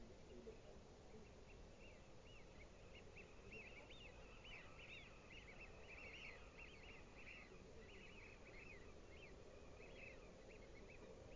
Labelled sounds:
Eurasian Wigeon (Mareca penelope)
- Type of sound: nocturnal flight call
- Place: Great Britain (near Drayton), Norfolk, England, United Kingdom
- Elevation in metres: 30
- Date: 2020-04-01 21:30